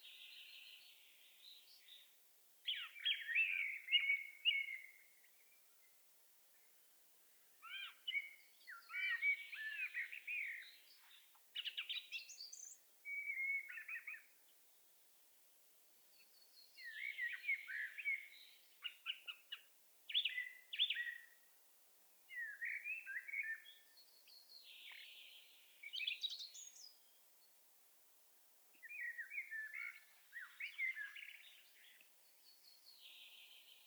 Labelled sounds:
Common Blackbird (Turdus merula)
- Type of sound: song